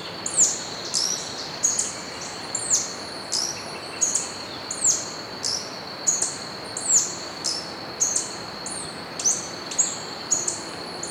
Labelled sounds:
Lazuline Sabrewing (Campylopterus falcatus)
- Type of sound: song